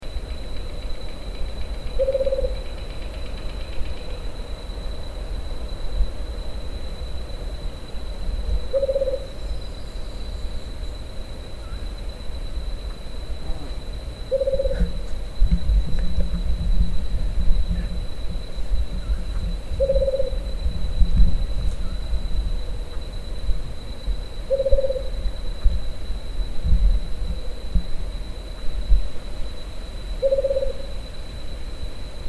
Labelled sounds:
Rufous-capped Motmot (Baryphthengus ruficapillus)
- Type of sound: song
- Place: Monte Alegre, Telêmaco Borba, Paraná, Brazil
- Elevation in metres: 850
- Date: 2011-10-13 05:30
- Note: FNJV 29428 - Casa da Floresta